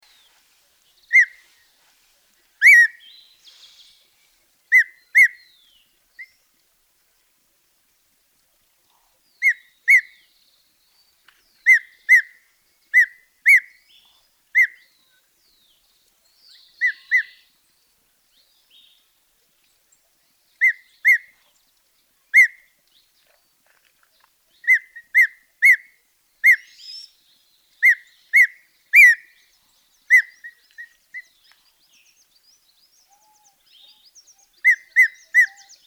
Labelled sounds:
Smoky Bush Tyrant (Myiotheretes fumigatus)
- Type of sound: song
- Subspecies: cajamarcae
- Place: Abra Barro Negro, Amazonas, Peru
- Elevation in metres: 3600
- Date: 2012-10-29 07:30
- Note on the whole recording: natural vocalization; song from a bird perched high on a dead tree in a remnant patch of temperate forest with a heavy bamboo component